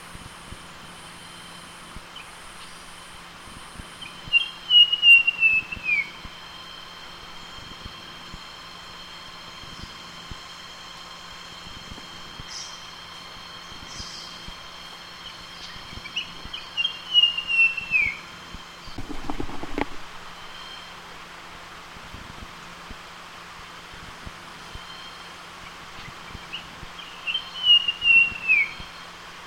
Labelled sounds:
Northern Fantail (Rhipidura rufiventris)